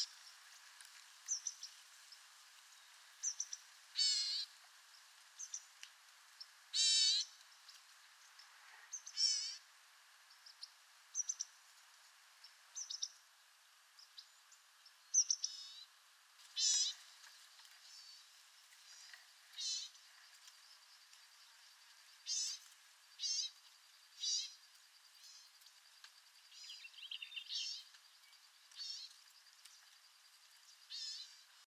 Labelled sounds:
Black-capped Gnatcatcher (Polioptila nigriceps)
- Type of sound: call